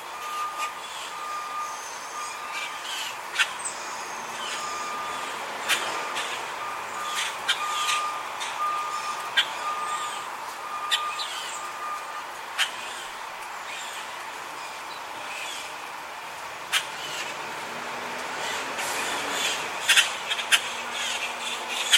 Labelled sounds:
Common Grackle (Quiscalus quiscula)
- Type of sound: flight call